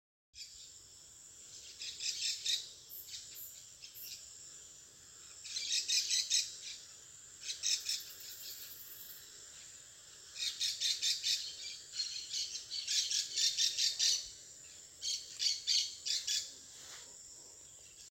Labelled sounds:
Cobalt-winged Parakeet (Brotogeris cyanoptera)
- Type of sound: call
- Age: adult
- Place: About 120km N of Pucallpa, Rio Ucayali, Loreto- Parque Nacional sierra del Divisor - sector Cashiboya Pacaya, Peru
- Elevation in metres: 140
- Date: 2020-01-18 14:30